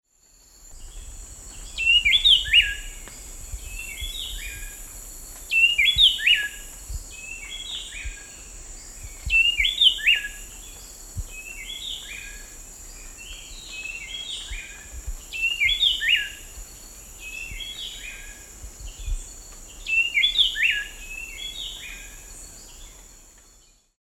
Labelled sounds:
White-breasted Wood Wren (Henicorhina leucosticta)
- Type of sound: duet
- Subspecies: inornata
- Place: Esmeraldas: Playa de Oro, village and vicinity, Río Santiago, Ecuador
- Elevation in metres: 250
- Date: 1997-09-15